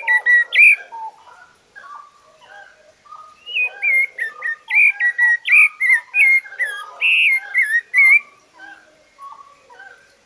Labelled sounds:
Rufous-bellied Thrush (Turdus rufiventris)
- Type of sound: song